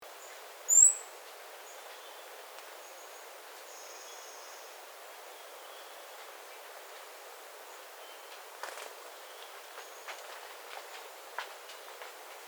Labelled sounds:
Orange-breasted Fruiteater (Pipreola jucunda)
- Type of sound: call
- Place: Reserva Natural Cerro El Ingles, Valle del Cauca, Colombia
- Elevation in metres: 1800
- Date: 2008-07-30 10:00